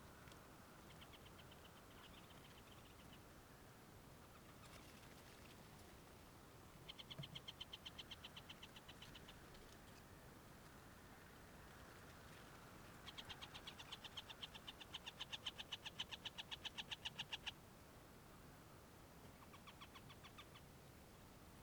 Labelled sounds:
Montagu's Harrier (Circus pygargus)